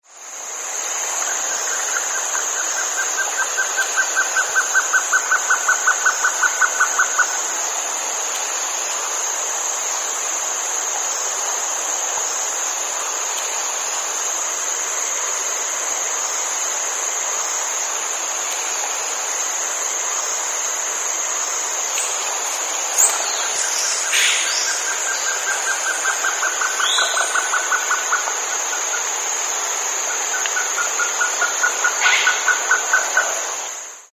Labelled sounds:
Guianan Trogon (Trogon violaceus)
- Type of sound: Song
- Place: Caripe-Quebrada Grande, Venezuela
- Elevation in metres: 1200
- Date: 2006-12-21 17:00